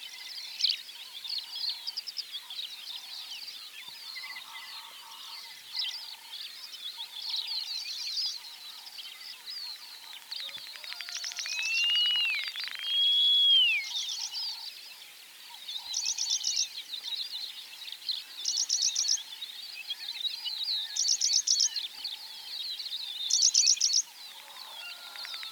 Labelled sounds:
Cape Clapper Lark (Mirafra apiata)
- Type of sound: song